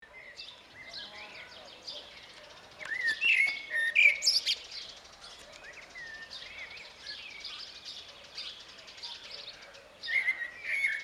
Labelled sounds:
Common Blackbird (Turdus merula)
- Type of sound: song
- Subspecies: merula
- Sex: male
- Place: Toky, Pidvolochys'kyi district, Ternopil's'ka oblast, Ukraine
- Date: 2016-05-17 19:40